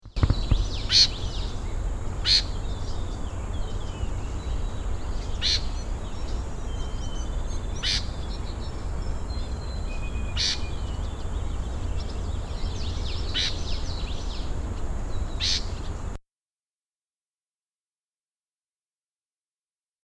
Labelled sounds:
Bewick's Wren (Thryomanes bewickii)
- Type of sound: alarm call
- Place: Mx, Distrito Federal, Xochimilco, Mexico
- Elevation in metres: 2300
- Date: 2010-06-22